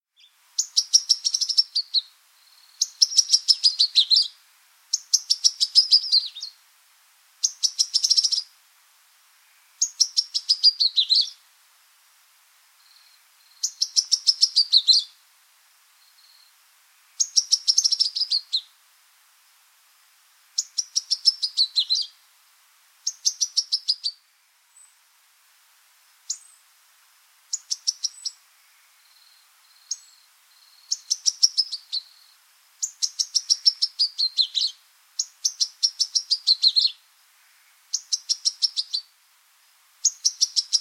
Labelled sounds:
Ashy Flycatcher (Muscicapa caerulescens)
- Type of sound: song
- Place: Port Alfred, Western District, Eastern Cape, South Africa
- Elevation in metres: 0
- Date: 2018-05-31 17:19
- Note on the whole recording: Calling from forest clearing